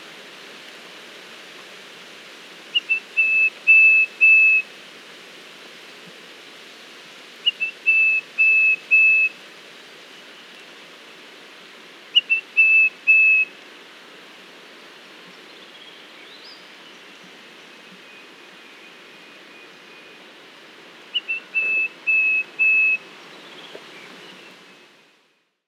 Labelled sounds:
Western Yellow Robin (Eopsaltria griseogularis)
- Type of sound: song